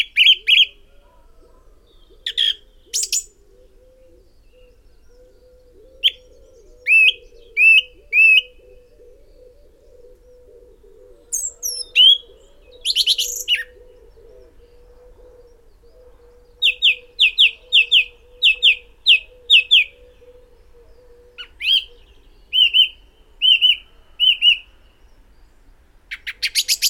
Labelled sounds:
Song Thrush (Turdus philomelos)
- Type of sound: song